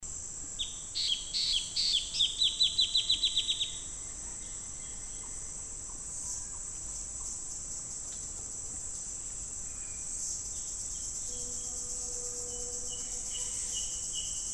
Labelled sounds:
Striated Antbird (Drymophila devillei)
- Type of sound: song
- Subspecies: devillei
- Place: Pantiacolla Lodge, Manu, Madre de Dios, Peru
- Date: 2011-11-12 10:05
- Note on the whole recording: Male bird high up in bamboo along Capybara trail